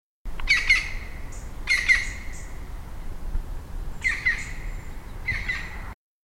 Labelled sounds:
European Green Woodpecker (Picus viridis)
- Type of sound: flight call
- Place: Bad Sebastiansweiler, Baden-Württemberg, Germany
- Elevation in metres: 490
- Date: 2011-07-24 19:40